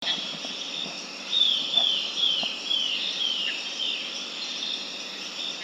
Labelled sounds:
Chestnut-crowned Becard (Pachyramphus castaneus)
- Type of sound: song
- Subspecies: saturatus
- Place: Cujubim, Rondônia, Brazil
- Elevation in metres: 110
- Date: 2014-11-13 09:00
- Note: FCF1254 - Fonoteca Casa da Floresta